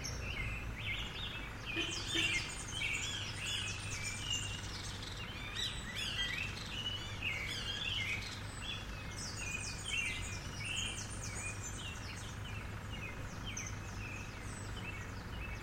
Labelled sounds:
Black-billed Thrush (Turdus ignobilis)
- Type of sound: dawn song